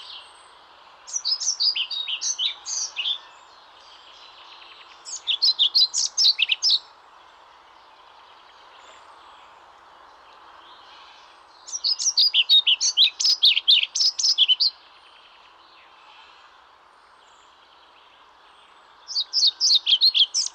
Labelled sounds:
European Pied Flycatcher (Ficedula hypoleuca)
- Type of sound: song